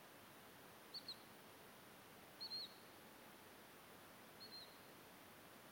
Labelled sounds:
Eurasian Coot (Fulica atra)
- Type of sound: nocturnal flight call
- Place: Écretteville-lès-Baons, Seine-Maritime, Normandie, France
- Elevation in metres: 130
- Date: 2020-04-12 01:30
- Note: Résolu